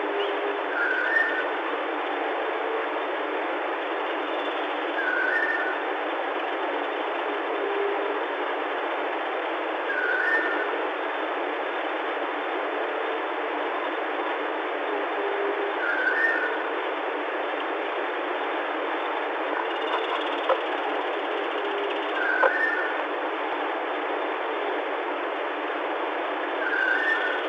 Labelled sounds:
Long-tailed Manakin (Chiroxiphia linearis)
- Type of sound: song